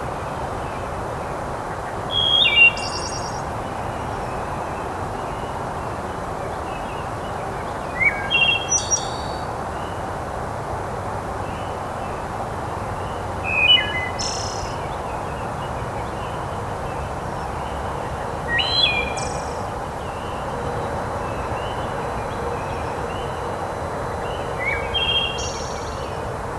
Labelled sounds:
Wood Thrush (Hylocichla mustelina)
- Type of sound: song